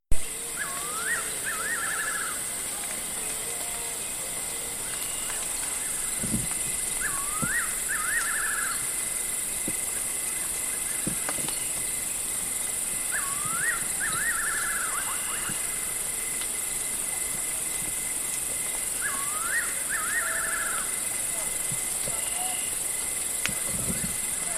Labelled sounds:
Fiery-necked Nightjar (Caprimulgus pectoralis)
- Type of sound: song
- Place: Cusseque Campsite, Chitembo, Bié, Angola
- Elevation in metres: 1600
- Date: 2020-01-09 21:00
- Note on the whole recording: Recorded in open Miombo woodland, some frogs singing along